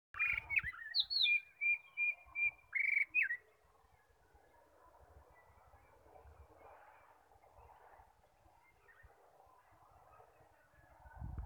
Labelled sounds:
Spotted Palm Thrush (Cichladusa guttata)
- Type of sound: song
- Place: tawi conservancy, amboseli, Kenya
- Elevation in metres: 1100
- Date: 2017-05-23 18:33
- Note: bird seen singing under the bushes